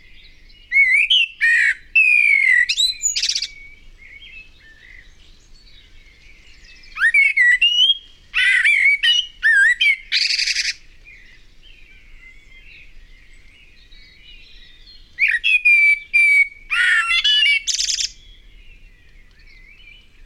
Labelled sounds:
Common Blackbird (Turdus merula)
- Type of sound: song